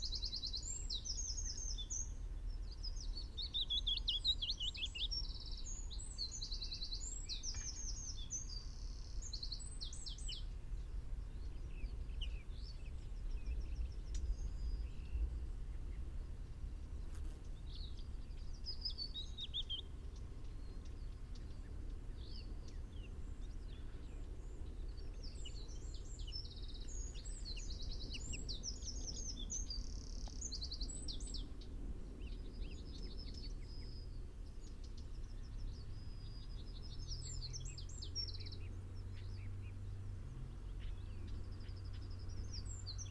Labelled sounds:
Willow Warbler (Phylloscopus trochilus)
- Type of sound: song
- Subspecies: trochilus
- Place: Ryedale District(near Helperthorpe), North Yorkshire, England, United Kingdom
- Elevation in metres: 80
- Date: 2020-07-21 07:33